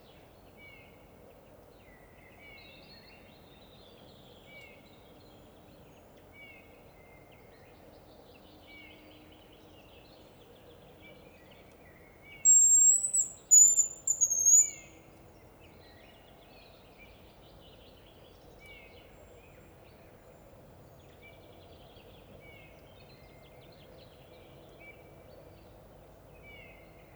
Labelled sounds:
Hazel Grouse (Tetrastes bonasia)
- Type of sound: song